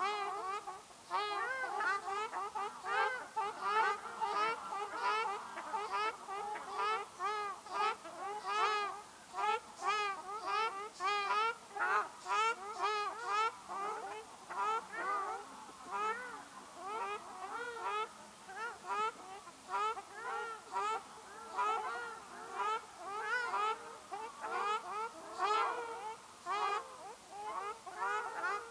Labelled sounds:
Ruddy Shelduck (Tadorna ferruginea)
- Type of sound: call